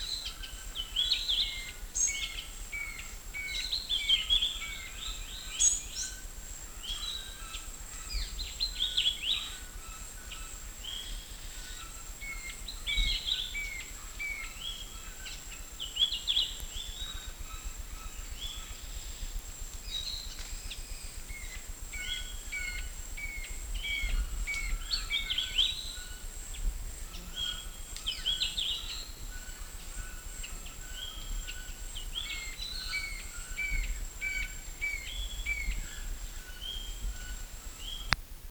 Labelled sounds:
Dusky-capped Greenlet (Pachysylvia hypoxantha)
- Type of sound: song